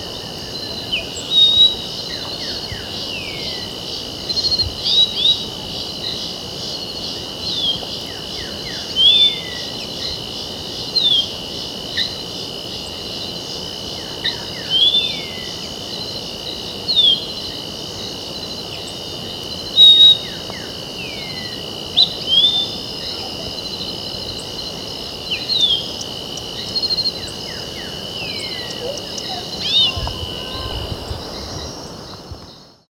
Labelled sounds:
Thick-billed Euphonia (Euphonia laniirostris)